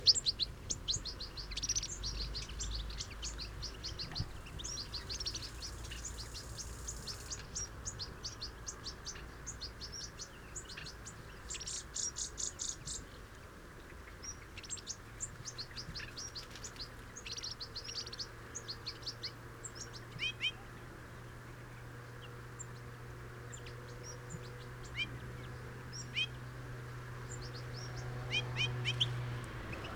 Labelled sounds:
European Goldfinch (Carduelis carduelis)
- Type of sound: call
- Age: juvenile
- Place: Saint-Jean-de-Sauves, Vienne, Nouvelle-Aquitaine, France
- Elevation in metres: 80
- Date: 2015-08-20 12:00
- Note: Flying juvenile, adult excitement calling